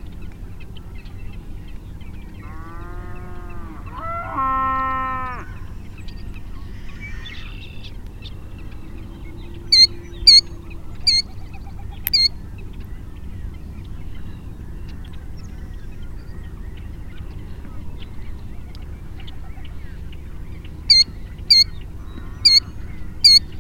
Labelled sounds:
Killdeer (Charadrius vociferus)
- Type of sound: call